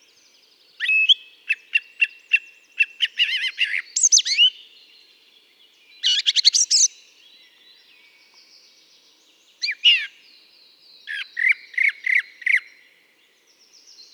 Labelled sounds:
Song Thrush (Turdus philomelos)
- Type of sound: song